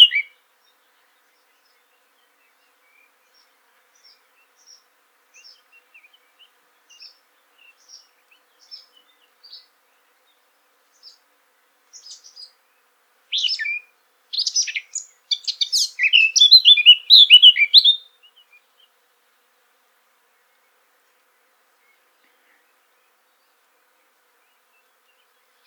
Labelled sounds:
Eurasian Blackcap (Sylvia atricapilla)
- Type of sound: song